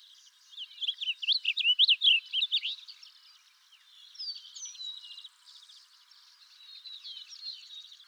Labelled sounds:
Blue Grosbeak (Passerina caerulea)
- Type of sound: song
- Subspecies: caerulea
- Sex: male
- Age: adult
- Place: Tallgrass Prairie National Preserve, Chase County, Kansas, United States
- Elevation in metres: 380
- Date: 2023-05-24 06:18
- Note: adult male that took off